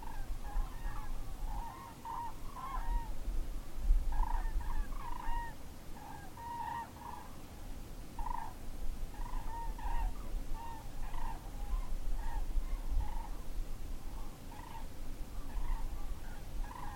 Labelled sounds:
Common Crane (Grus grus)
- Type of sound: nocturnal flight call